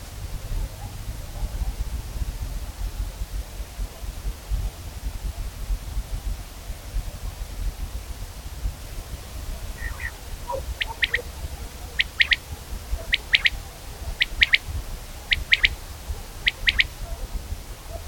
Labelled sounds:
Common Quail (Coturnix coturnix)